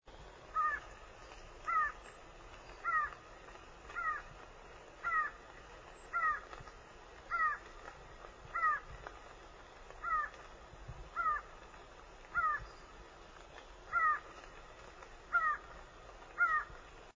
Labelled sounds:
Variable Antshrike (Thamnophilus caerulescens)
- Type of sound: call
- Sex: female
- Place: Reserva Volta Velha, Itapoá, Santa Catarina, Brazil
- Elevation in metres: 10
- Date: 2000-07-15 09:00
- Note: Calls of a female antshrike